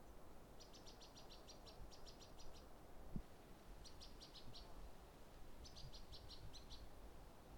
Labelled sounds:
Audubon's Warbler (Setophaga auduboni)
- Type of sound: call
- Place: Jackson, Teton County, Wyoming, United States
- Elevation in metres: 2000
- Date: 2019-08-13 14:30